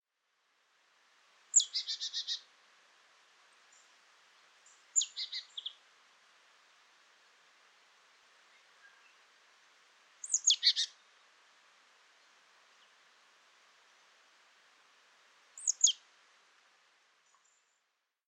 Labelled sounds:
Marsh Tit (Poecile palustris)
- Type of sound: call
- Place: PN del Montseny, El Vallès Oriental, Barcelona, Catalonia, Spain
- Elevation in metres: 1200
- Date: 2019-12-14 12:00